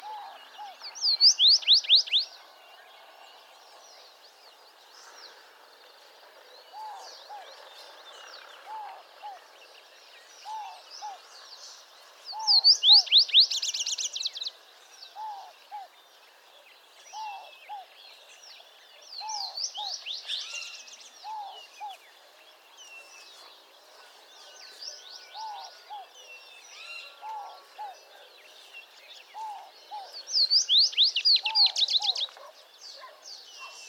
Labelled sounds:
Cinnamon-rumped Seedeater (Sporophila torqueola)
- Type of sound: song
- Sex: male
- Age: adult
- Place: Reyes Etla, Reyes Etla, Oaxaca, Mexico
- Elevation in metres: 1600
- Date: 2021-06-24 07:30